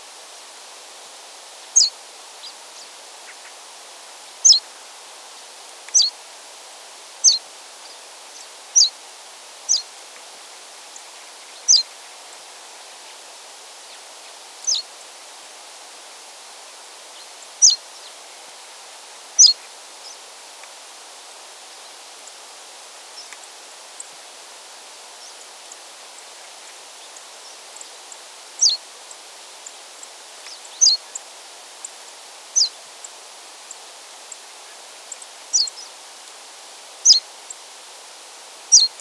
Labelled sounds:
Pallas's Reed Bunting (Emberiza pallasi)
- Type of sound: call